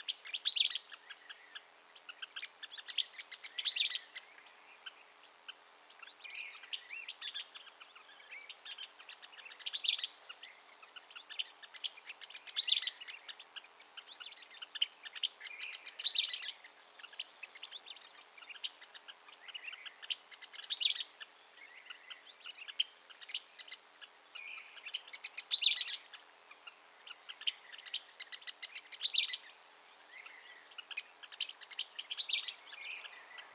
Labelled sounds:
Western Kingbird (Tyrannus verticalis)
- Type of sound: dawn song